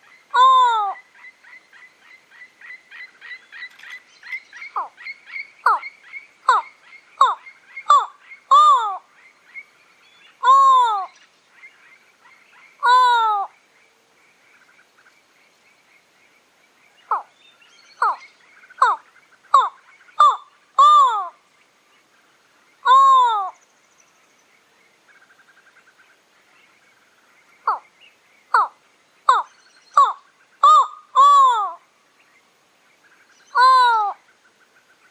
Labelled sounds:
Collared Forest Falcon (Micrastur semitorquatus)
- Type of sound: song